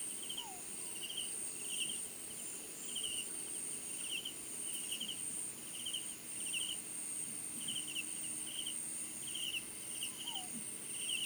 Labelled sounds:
Collared Scops Owl (Otus lettia)
- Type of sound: song